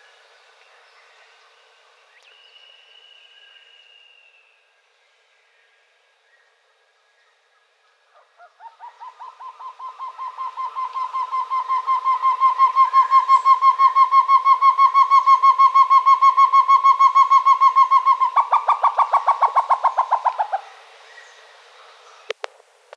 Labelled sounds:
Short-tailed Antthrush (Chamaeza campanisona)
- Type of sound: song